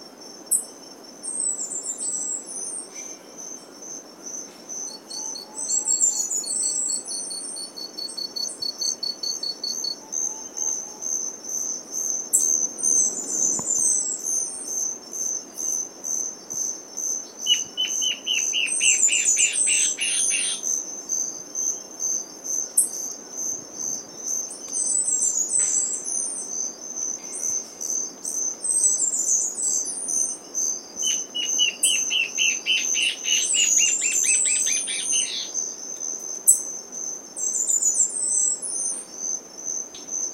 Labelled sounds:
Orange-billed Sparrow (Arremon aurantiirostris)